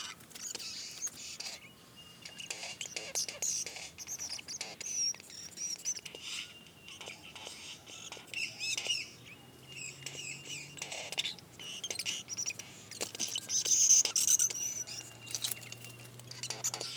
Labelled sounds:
Regent Bowerbird (Sericulus chrysocephalus)